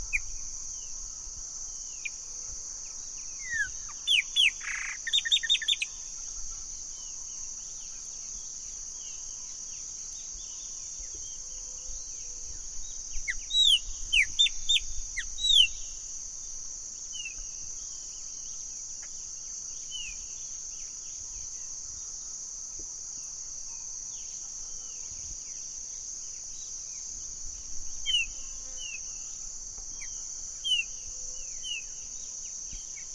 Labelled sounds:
Chopi Blackbird (Gnorimopsar chopi)
- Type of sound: song